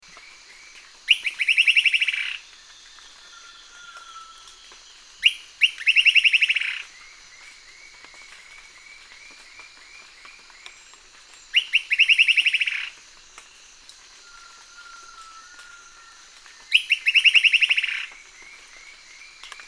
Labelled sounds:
Brown-rumped Foliage-gleaner (Automolus melanopezus)
- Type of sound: song
- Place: Yasuní Research Station, Parque Nacional Yasuní, Orellana, Ecuador
- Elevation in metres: 250
- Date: 2011-01-12 08:00